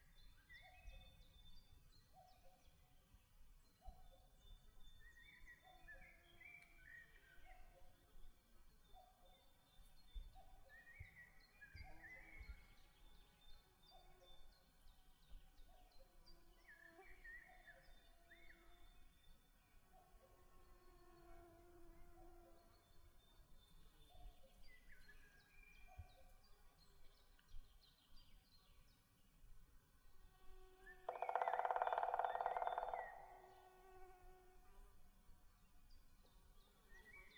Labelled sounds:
Black Woodpecker (Dryocopus martius)
- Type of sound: drumming